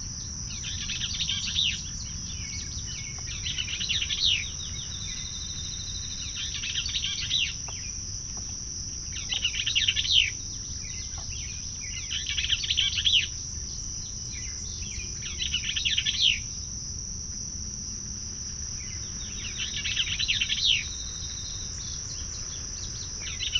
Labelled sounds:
Bell's Vireo (Vireo bellii)
- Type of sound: song